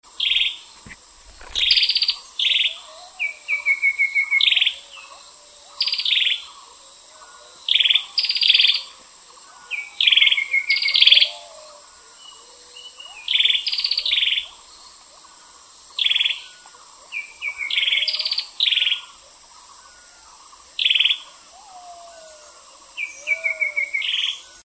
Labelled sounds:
Dark-necked Tailorbird (Orthotomus atrogularis)
- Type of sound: call
- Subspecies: nitidus
- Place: Kaeng Krachan National Park, KM 26-29, Phetchaburi, Thailand
- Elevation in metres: 750
- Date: 2012-01-25
- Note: In mixed bamboo and understory next to the road. White-handed Gibbons in the background